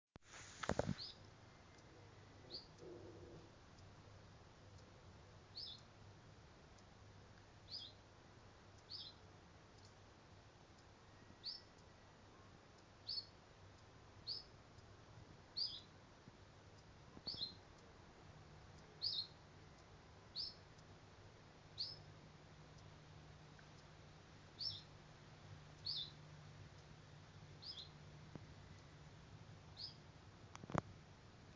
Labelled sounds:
Common Chiffchaff (Phylloscopus collybita)
- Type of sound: call
- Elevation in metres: 10
- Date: 2016-09-18 06:30
- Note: Bird mixing (typically call in autumn...probably a juvenile) call with more deviant little decending almost two-syllable call. I apology for the poor recording